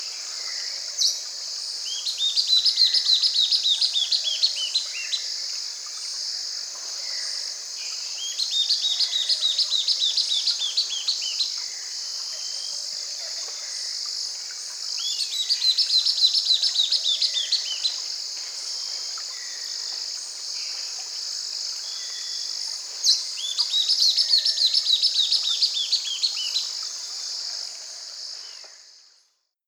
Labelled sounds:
Spot-backed Antbird (Hylophylax naevius)
- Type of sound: song
- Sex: male
- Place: Reserva Natural Palmarí, Rio Javarí, AM, Brazil
- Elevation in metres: 80
- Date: 2018-08-25 08:00